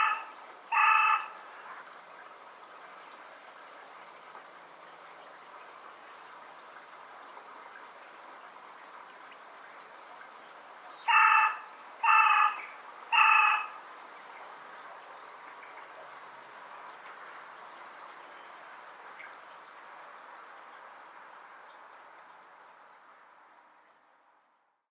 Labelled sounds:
Carrion Crow (Corvus corone)
- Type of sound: call